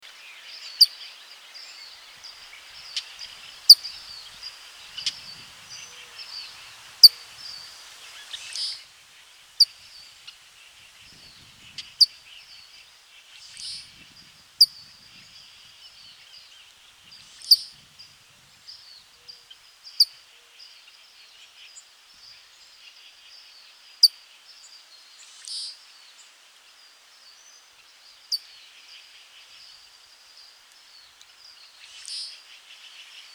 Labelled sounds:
California Towhee (Melozone crissalis)
- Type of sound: call
- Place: San Luis Reservoir SRA--Basalt Campground, Merced County, California, United States
- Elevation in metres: 190
- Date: 2015-05-19 06:22